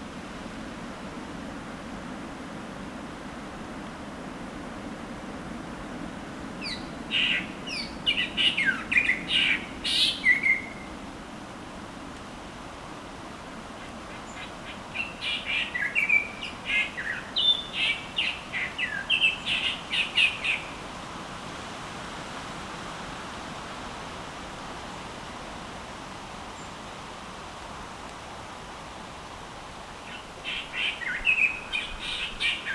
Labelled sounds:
Southern Marquesan Reed Warbler (Acrocephalus mendanae)
- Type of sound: song